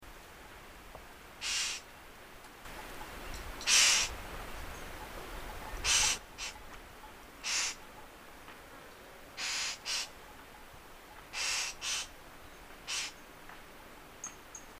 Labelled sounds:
Hooded Treepie (Crypsirina cucullata)
- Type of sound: call
- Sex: male
- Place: Kyat Mauk Daung Dam, Myanmar
- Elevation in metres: 150
- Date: 2011-01-13 11:00